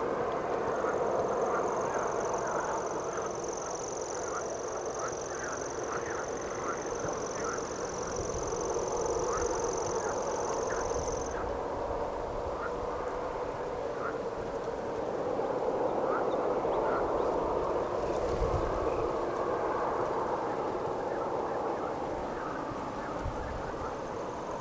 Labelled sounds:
Common Grasshopper Warbler (Locustella naevia)
- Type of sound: song